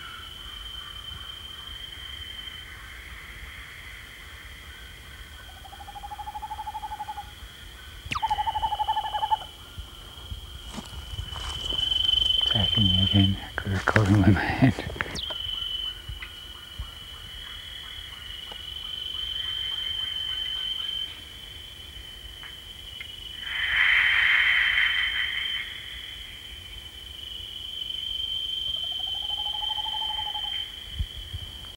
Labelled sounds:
'Santa Marta' Screech-Owl (Megascops sp)
- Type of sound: song